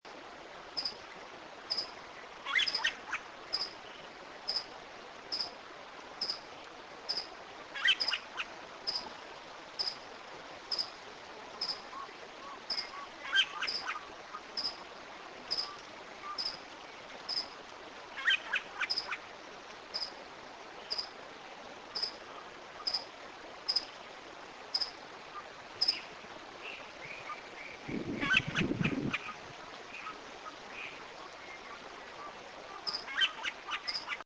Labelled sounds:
Pale-crested Woodpecker (Celeus lugubris)
- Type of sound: call
- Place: Buraco das Araras, Jardim - MS, Brazil
- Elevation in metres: 375
- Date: 2007-10-08 06:59